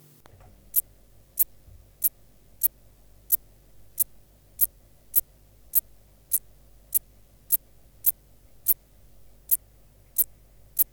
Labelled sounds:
Cyclades Marbled Bush-cricket (Eupholidoptera kykladica)
- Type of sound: calling song
- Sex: male
- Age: adult
- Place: Kikladhes: Andros, north of Vourkoti (24° 52' E, 37° 52' N), coll. K.-G. Heller, M. Volleth, location: loc_HEL03015, Greece
- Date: 2005-08-17
- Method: studio recording
- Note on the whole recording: original filename: EUKY0308.wav, braunes Tier in kleinem Droso-Plastikröhrchen